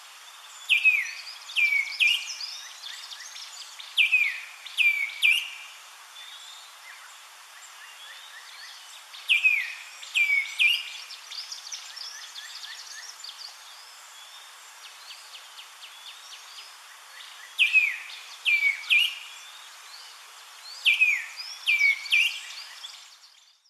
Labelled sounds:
African Emerald Cuckoo (Chrysococcyx cupreus)
- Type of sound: song
- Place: Port Elizabeth, Port Elizabeth, Eastern Cape, South Africa
- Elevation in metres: 40
- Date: 2015-10-31 06:00